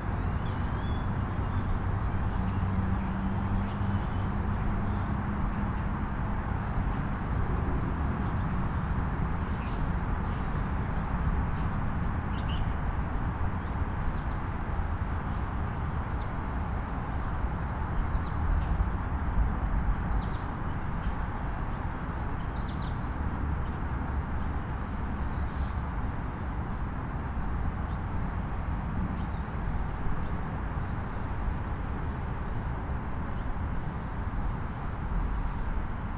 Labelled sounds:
Anaxipha exigua
- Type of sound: calling song